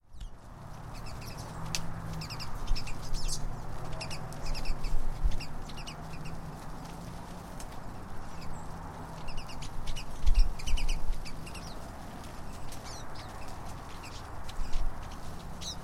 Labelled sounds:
Pine Siskin (Spinus pinus)
- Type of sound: call
- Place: Lacey Township, Ocean County, New Jersey, United States
- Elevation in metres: 10
- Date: 2018-12-27 07:30
- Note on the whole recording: Flock of 160 Pine Siskins at feeders in yard. This species has been present at this location in increasing numbers for a month